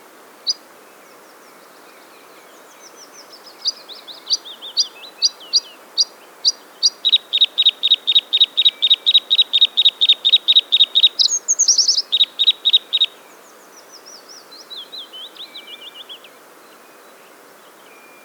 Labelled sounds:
Bluethroat (Luscinia svecica)
- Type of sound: song